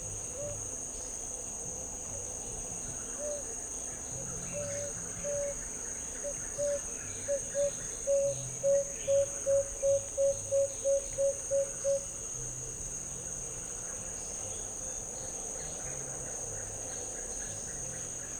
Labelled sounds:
Blue-spotted Wood Dove (Turtur afer)
- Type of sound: song